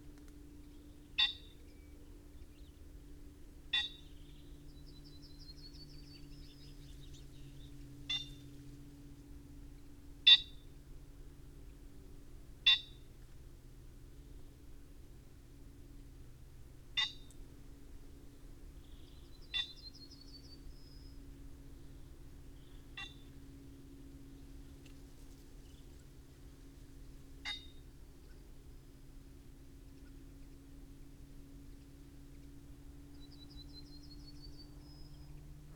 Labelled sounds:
Common Pheasant (Phasianus colchicus)
- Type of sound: call